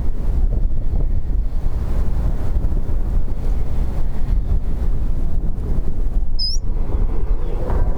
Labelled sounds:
Curve-billed Tinamou (Nothoprocta curvirostris)
- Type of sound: song
- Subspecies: curvirostris
- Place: Pomasqui (near Quito), Metropolitan District of Quito, Pichincha, Ecuador
- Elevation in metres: 2500
- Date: 2023-05-25 17:39